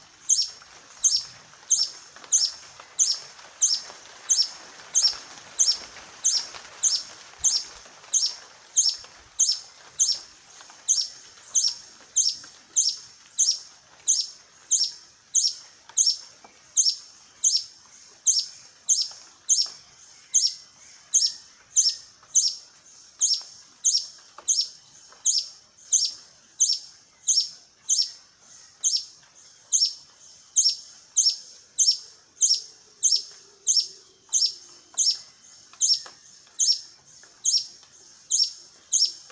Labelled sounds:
Long-billed Hermit (Phaethornis longirostris)
- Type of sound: song